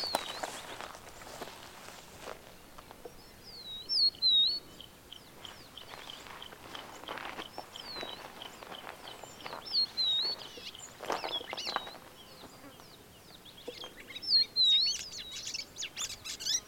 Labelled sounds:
Icterine Warbler (Hippolais icterina)
- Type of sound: song